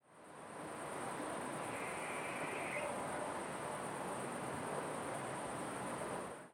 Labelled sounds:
Western Barn Owl (Tyto alba)
- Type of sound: aberrant, song
- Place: Acquapendente, Province of Viterbo, Lazio, Italy
- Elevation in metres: 400
- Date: 2023-07-03 22:00